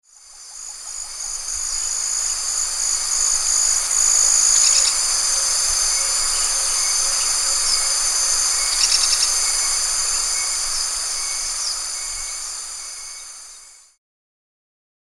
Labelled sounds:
Philippine Pygmy Woodpecker (Yungipicus maculatus)
- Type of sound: call
- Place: Hamut, Baliuag, Sierra Madre Mountains, Luzon, Philippines
- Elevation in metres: 800